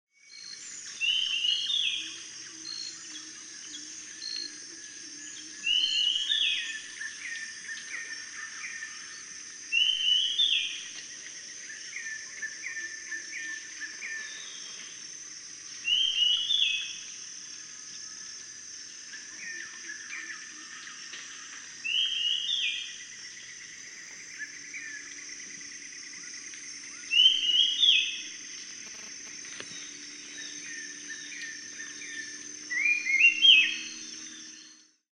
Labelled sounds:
White-chested Babbler (Pellorneum rostratum)
- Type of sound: song
- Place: Lower Kinabatangan River, Sabah, Borneo, Malaysia
- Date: 2017-02-12 06:30